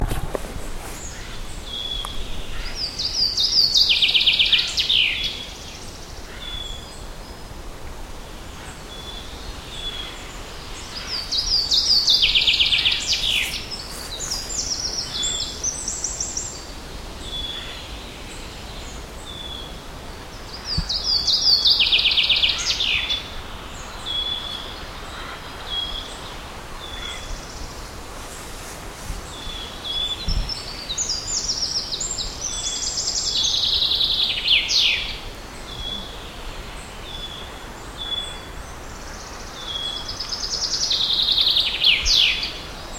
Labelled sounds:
Common Chaffinch (Fringilla coelebs)
- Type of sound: song
- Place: Mecklenburg-Strelitz (near Carpin), Mecklenburg-Vorpommern, Germany
- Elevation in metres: 80
- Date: 2014-05-30 09:00